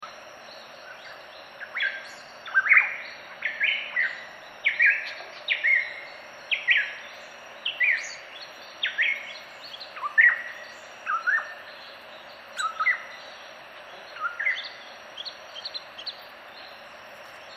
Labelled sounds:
Kikau (Foulehaio procerior)
- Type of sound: song
- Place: FEA Tower Trail, Colo y Suva, Viti Levu, Fiji
- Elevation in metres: 280
- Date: 2012-06-23 11:24